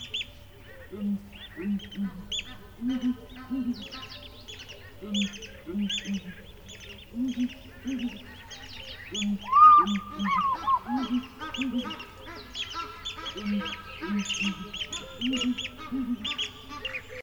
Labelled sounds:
Southern Ground Hornbill (Bucorvus leadbeateri)
- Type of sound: song